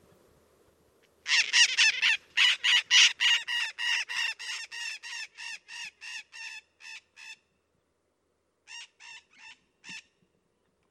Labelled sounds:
Austral Parakeet (Enicognathus ferrugineus)
- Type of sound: call
- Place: Torres del Paine, XII Region, Chile
- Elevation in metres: 90
- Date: 2015-04-13 07:30